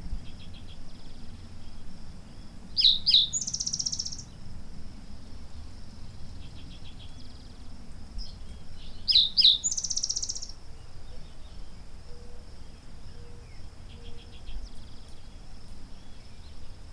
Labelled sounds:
Spotted Towhee (Pipilo maculatus)
- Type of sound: song